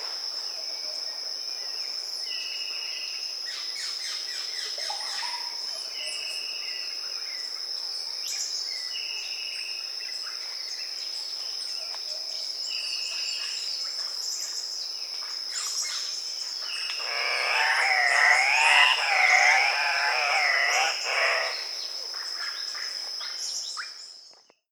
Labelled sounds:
Andean Cock-of-the-rock (Rupicola peruvianus)
- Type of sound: song